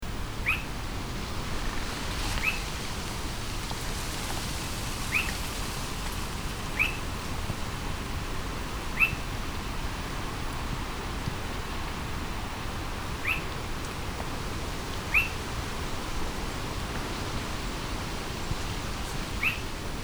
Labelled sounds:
Blackish Tapaculo (Scytalopus latrans)
- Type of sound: song
- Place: Bosque Paja Blanca, Chotas, Cajamarca, Peru
- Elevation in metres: 2700
- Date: 2008-08-05 10:00
- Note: elevation approximate